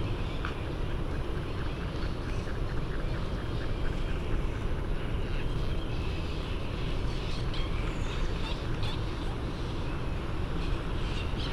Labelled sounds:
Laysan Albatross (Phoebastria immutabilis)
- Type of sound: call